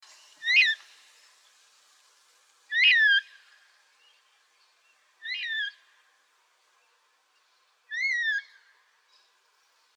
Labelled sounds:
Black-headed Grosbeak (Pheucticus melanocephalus)
- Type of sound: begging call
- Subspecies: melanocephalus
- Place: Portal, Arizona, United States
- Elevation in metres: 1400
- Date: 2022-08-09 09:34